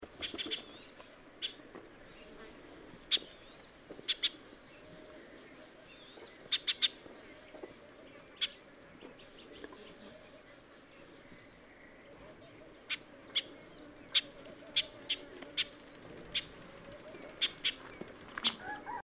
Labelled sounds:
Shining Sunbird (Cinnyris habessinicus)
- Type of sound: alarm call
- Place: Marabah, Ragal Almaa, Aseer Province, Saudi Arabia
- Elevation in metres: 340
- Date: 2022-08-19 07:00